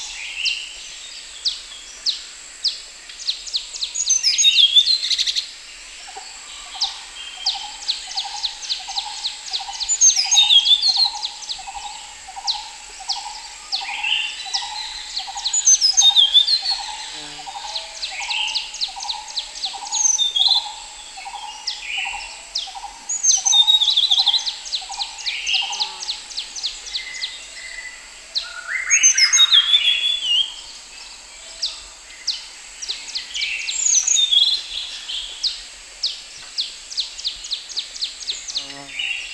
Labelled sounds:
Blue-throated Blue Flycatcher (Cyornis rubeculoides)